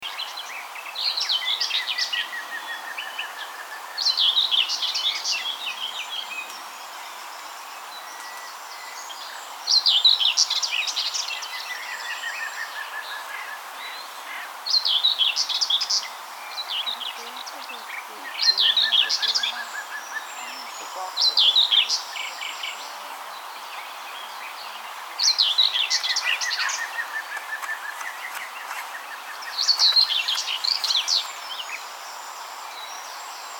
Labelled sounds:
Common Whitethroat (Curruca communis)
- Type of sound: song
- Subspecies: communis
- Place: RSPB Pulborough Brooks (near Wiggonholt), West Sussex, England, United Kingdom
- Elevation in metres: 10
- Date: 2016-06-14 08:08
- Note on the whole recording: Different individual to XC324058